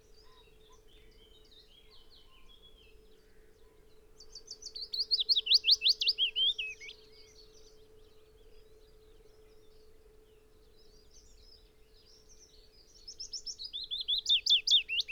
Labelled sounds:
Willow Warbler (Phylloscopus trochilus)
- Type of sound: song